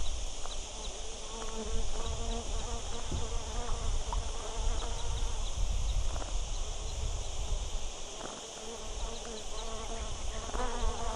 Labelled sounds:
Red Crossbill (Loxia curvirostra)